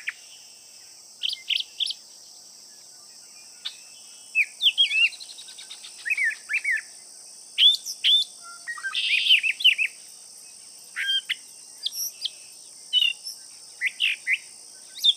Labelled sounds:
Brown Thrasher (Toxostoma rufum)
- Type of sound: song